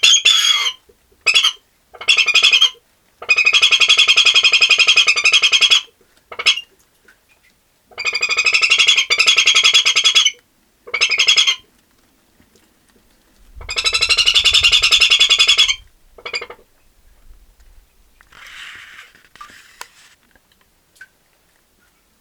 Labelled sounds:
Kerguelen Petrel (Aphrodroma brevirostris)
- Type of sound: calling in burrow